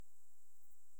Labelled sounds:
Dark Bush-cricket (Pholidoptera griseoaptera)
- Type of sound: calling song
- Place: Vaals, Vijlen, Groenenweg, Netherlands
- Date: 2017-09-16 00:00